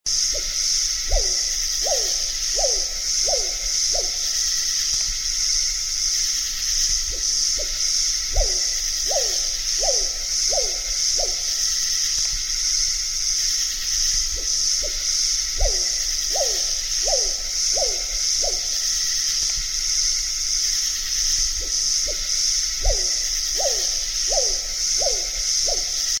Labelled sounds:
Mottled Owl (Strix virgata)
- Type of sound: call
- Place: Tamaulipas, Rancho del Cielo, Mexico
- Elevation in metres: 1200
- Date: 2001-03-18 22:10